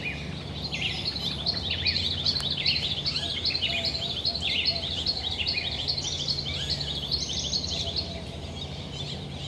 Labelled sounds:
Green-backed Gerygone (Gerygone chloronota)
- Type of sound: song
- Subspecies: chloronota
- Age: adult
- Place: Charles Darwin University, Darwin Municipality, Northern Territory, Australia
- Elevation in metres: 10
- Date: 2021-06-15 06:55